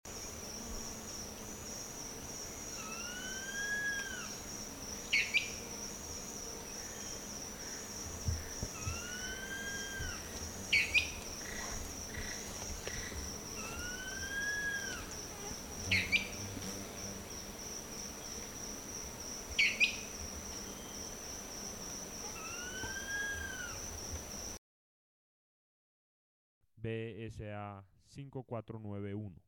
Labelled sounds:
Rufous-tailed Flatbill (Ramphotrigon ruficauda)
- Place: PNN Chiribiquete, cunaré- Amú, Colombia
- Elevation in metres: 350
- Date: 2001-01-02